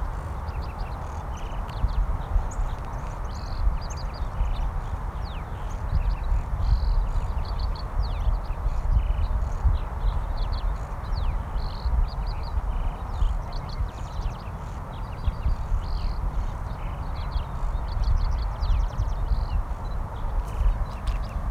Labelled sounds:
Lark Sparrow (Chondestes grammacus)
- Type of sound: song
- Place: Griffith Park (near Los Angeles), Los Angeles County, California, United States
- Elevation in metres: 300
- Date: 2023-10-01 09:00